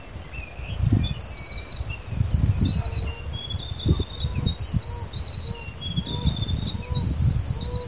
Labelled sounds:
Grey Gerygone (Gerygone igata)
- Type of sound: song
- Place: Pūkorokoro Miranda Shorebird Centre (near Miranda), Waikato District, Waikato, New Zealand
- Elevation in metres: 0
- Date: 2019-10-05 11:00
- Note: the voice heard in the background